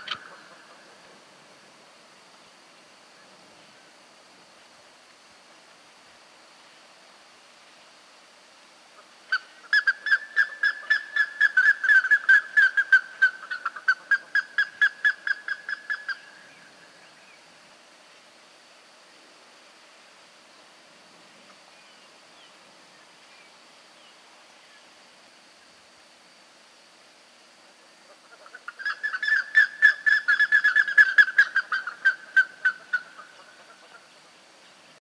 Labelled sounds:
Plumbeous Ibis (Theristicus caerulescens)
- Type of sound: duet